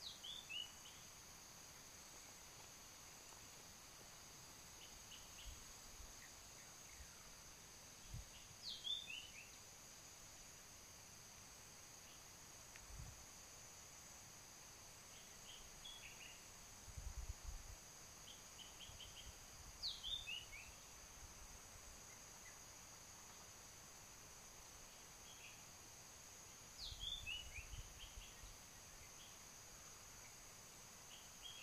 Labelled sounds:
Ansorge's Greenbul (Eurillas ansorgei)
- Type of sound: song
- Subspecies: ansorgei
- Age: adult
- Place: Camp Four, Yarmein, Nimba, Liberia
- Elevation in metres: 750
- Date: 2021-10-09 09:00